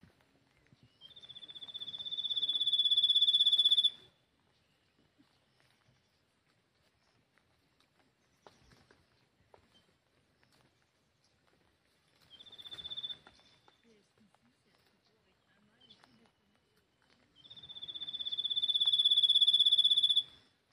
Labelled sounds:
Trilling Cisticola (Cisticola woosnami)
- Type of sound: song
- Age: adult
- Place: Arusha National Park, Arusha, Tanzania
- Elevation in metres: 1600
- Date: 2022-12-27 9:35